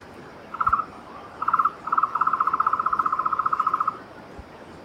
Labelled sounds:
Flame-fronted Barbet (Psilopogon armillaris)
- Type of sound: song
- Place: Gunung Gede National Park, Java, Indonesia
- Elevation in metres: 1800
- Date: 2009-08-20 08:00